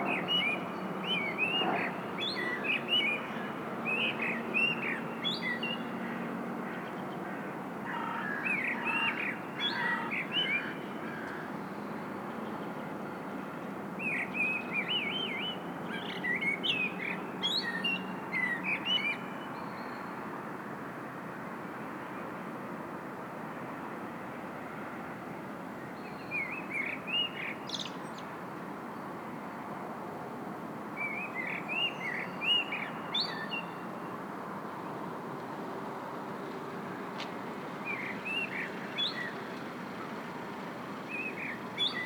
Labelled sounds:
Common Blackbird (Turdus merula)